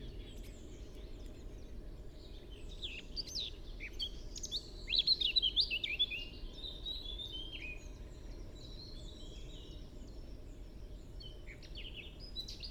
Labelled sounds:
Eurasian Blackcap (Sylvia atricapilla)
- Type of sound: song
- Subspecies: atricapilla
- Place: Mendip District, (near Westhay), Somerset, England, United Kingdom
- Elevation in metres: 10
- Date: 2019-04-26 12:13